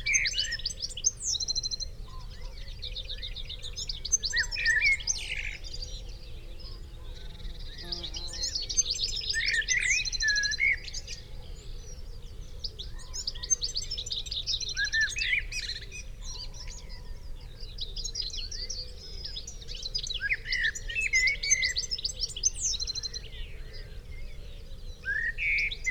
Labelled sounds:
European Goldfinch (Carduelis carduelis)